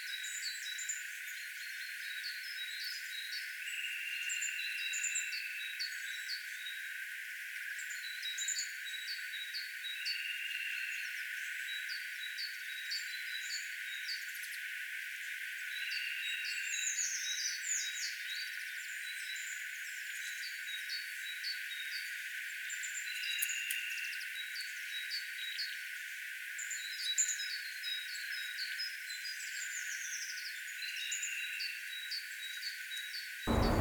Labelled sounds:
Eurasian Treecreeper (Certhia familiaris)